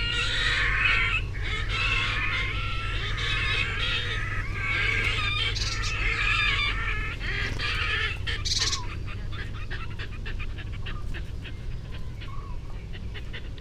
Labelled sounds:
Red-necked Grebe (Podiceps grisegena)